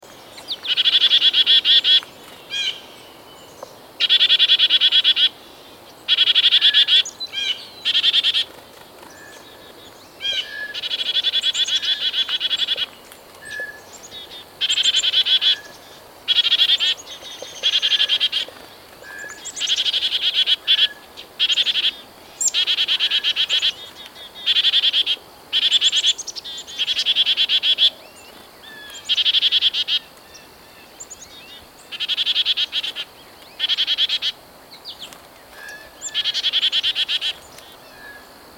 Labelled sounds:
Black-capped Chickadee (Poecile atricapillus)
- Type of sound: call
- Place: Carver Park Reserve, Carver, Minnesota, United States
- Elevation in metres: 300
- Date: 2011-08-28 08:50
- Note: scolding. On a walkway through tamarack bog